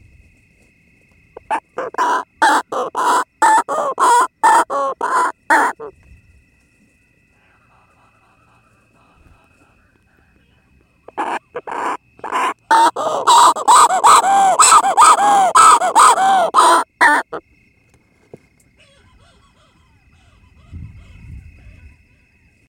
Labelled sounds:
Townsend's Shearwater (Puffinus auricularis)
- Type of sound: call